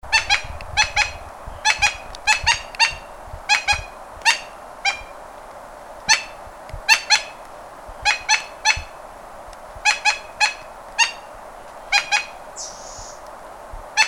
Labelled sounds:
Grey-breasted Mountain Toucan (Andigena hypoglauca)
- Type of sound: call
- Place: Wayqecha Research Station, Manu Road, Peru
- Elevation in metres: 2900
- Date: 2015-06-08 15:30